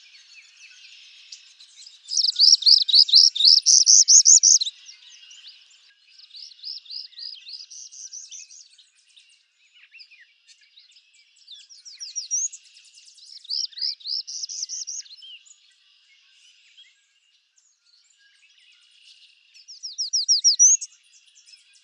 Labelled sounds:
Northern Parula (Setophaga americana)
- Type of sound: song